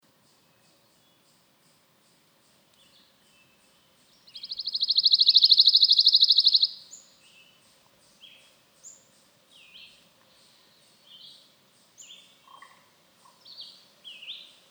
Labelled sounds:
Pine Warbler (Setophaga pinus)
- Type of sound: song
- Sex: male
- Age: adult
- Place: Lancy Brook Wetlands Brookline / Mason, Hillsborough County, New Hampshire, United States
- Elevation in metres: 110
- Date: 2020-06-30 09:30